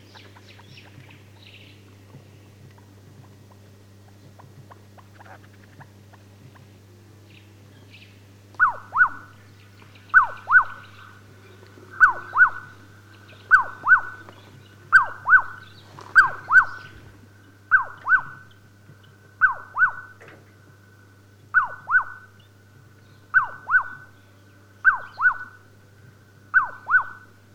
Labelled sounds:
Freckled Nightjar (Caprimulgus tristigma)
- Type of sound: song